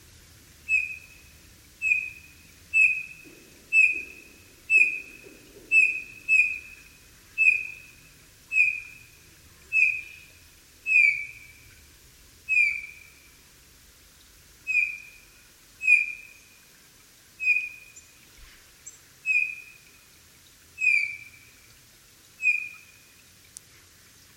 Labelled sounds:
Eurasian Bullfinch (Pyrrhula pyrrhula)
- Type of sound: call, song
- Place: Straumsbukta SNI, Norway
- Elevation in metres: 10
- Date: 2014-03-02 13:30
- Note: H6 and Telinga stereo. Bird sitting in spruce